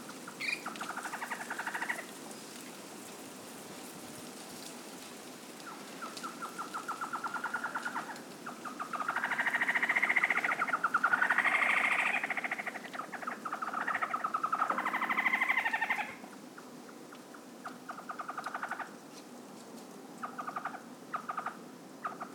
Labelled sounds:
Black-headed Trogon (Trogon melanocephalus)
- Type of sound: call